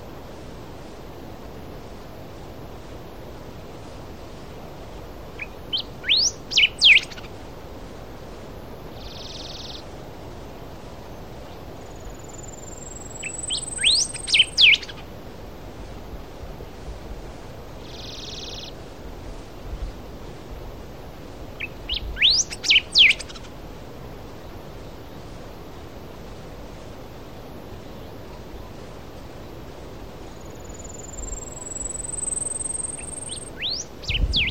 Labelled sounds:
Golden-billed Saltator (Saltator aurantiirostris)
- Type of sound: song